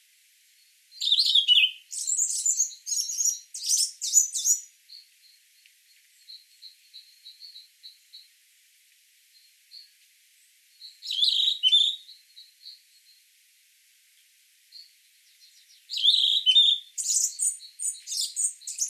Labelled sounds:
Andean Slaty Thrush (Turdus nigriceps)
- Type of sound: song
- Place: Reserva Bosque Hanne, Utuana, Loja, Ecuador
- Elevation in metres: 1400
- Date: 2015-01-16 14:00
- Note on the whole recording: same bird as XC210384